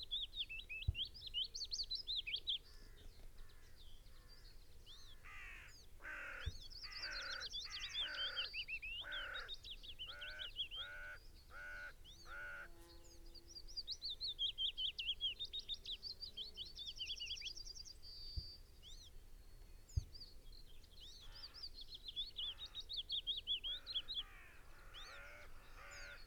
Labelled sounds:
Willow Warbler (Phylloscopus trochilus)